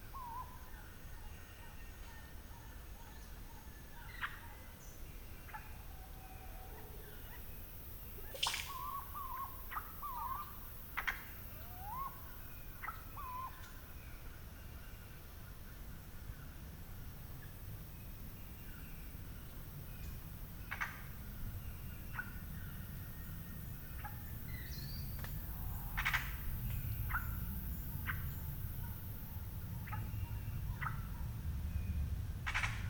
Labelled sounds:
Chestnut-headed Oropendola (Psarocolius wagleri)